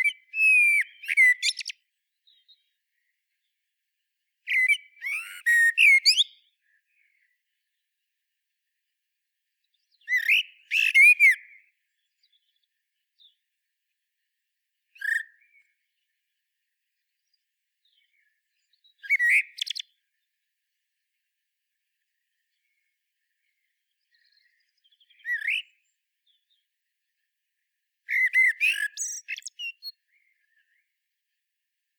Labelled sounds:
Common Blackbird (Turdus merula)
- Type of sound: song